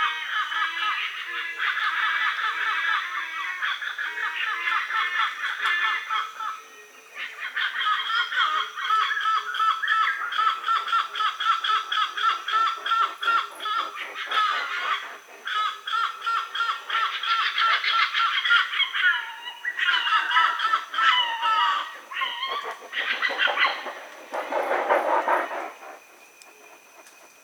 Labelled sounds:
Yellow-casqued Hornbill (Ceratogymna elata)